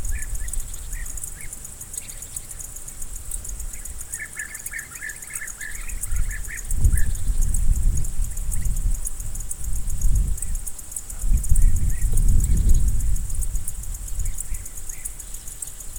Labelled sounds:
European Bee-eater (Merops apiaster)